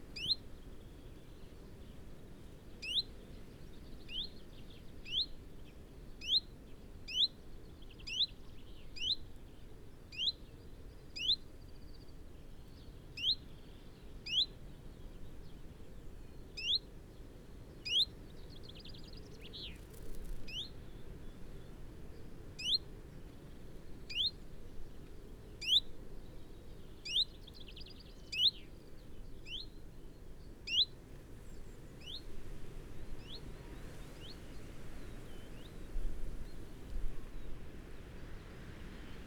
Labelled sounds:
Common Chiffchaff (Phylloscopus collybita)
- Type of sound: call